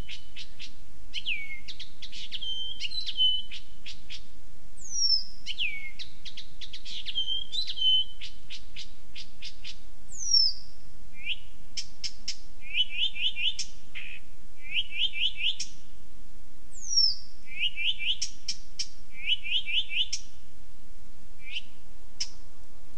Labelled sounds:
Blyth's Reed Warbler (Acrocephalus dumetorum)
- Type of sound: song